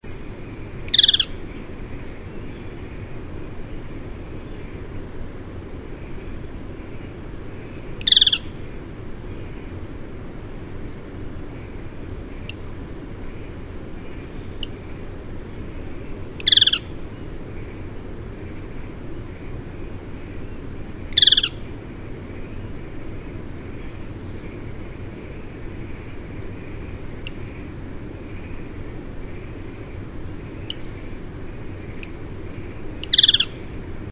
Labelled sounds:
Magellanic Tapaculo (Scytalopus magellanicus)
- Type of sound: alam call?
- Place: Chile Parque Alerce Andino, Chile
- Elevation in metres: 130
- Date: 2006-02-06